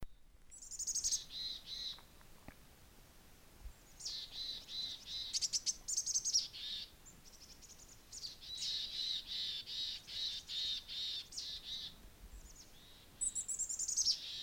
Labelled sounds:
Mountain Chickadee (Poecile gambeli)
- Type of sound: call
- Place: Little Belt Mountains, Dry Wolf Creek area, Judith Basin County, Montana, United States
- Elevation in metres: 1700
- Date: 2016-03-19 10:58